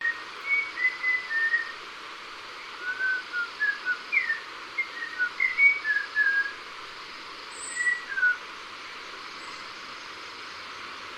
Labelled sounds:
Malabar Whistling Thrush (Myophonus horsfieldii)
- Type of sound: call
- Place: Bondla Wildlife Sanctuary, North Goa, Goa, India
- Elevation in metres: 320
- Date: 2019-11-13 07:40
- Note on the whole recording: Edited recording as bird was in a bushes adjacent to a strong flowing stream post-monsoon